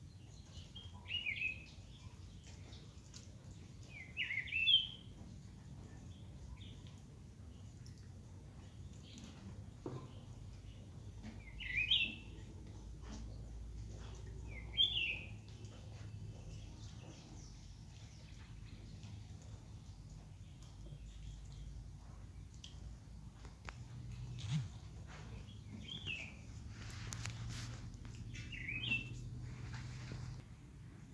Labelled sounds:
Cape Robin-Chat (Cossypha caffra)
- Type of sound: song